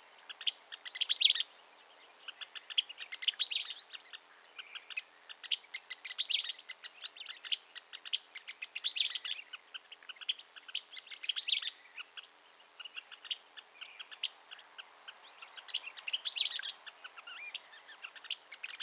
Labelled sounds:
Western Kingbird (Tyrannus verticalis)
- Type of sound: dawn song